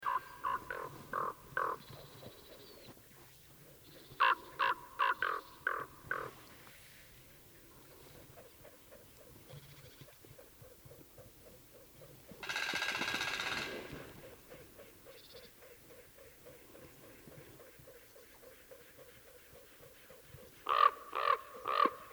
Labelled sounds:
Northern Raven (Corvus corax)
- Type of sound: flight call
- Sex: female, male
- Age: adult
- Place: Rostvollen, Engerdal, Innlandet, Norway
- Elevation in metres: 750
- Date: 2022-03-07 07:23